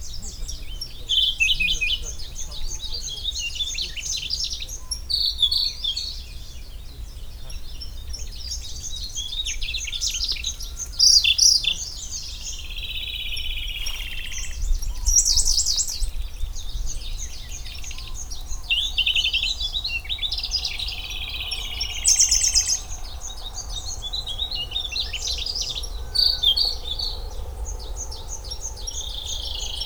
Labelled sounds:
Siberian Blue Robin (Larvivora cyane)
- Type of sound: song